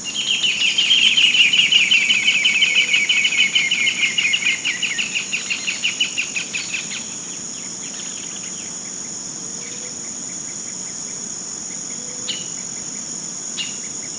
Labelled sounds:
Pale-legged Hornero (Furnarius leucopus)